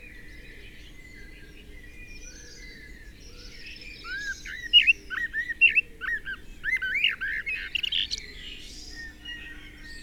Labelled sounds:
Common Blackbird (Turdus merula)